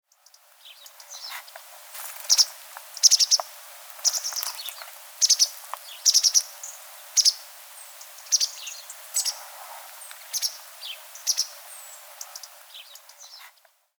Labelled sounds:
White Wagtail (Motacilla alba)
- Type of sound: alarm call, call, flight call
- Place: Linosa, Sicilia, Italy
- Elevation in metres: 40
- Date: 2014-10-28 11:00